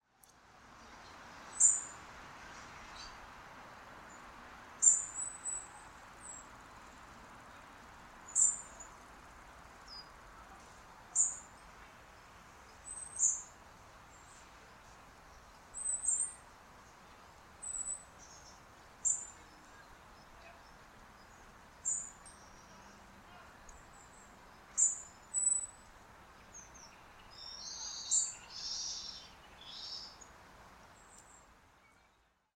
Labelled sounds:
Spotted Flycatcher (Muscicapa striata)
- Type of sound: call
- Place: Sítio de Cabanas, São Vicente, Braga, Braga, Portugal
- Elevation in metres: 150
- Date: 2023-09-22 10:26